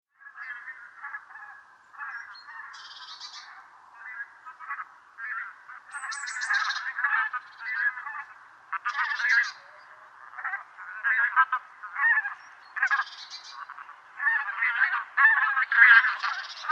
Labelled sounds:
Taiga Bean Goose (Anser fabalis)
- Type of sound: call
- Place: Fochteloerveen, Friesland, Netherlands
- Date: 2008-02-08 14:55